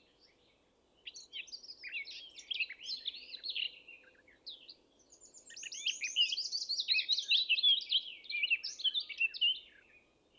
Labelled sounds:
Eurasian Blackcap (Sylvia atricapilla)
- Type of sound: song